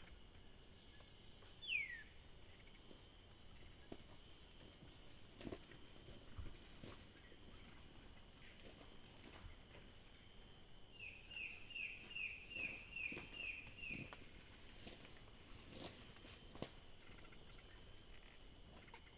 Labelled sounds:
Black-headed Antbird (Percnostola rufifrons)
- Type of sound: song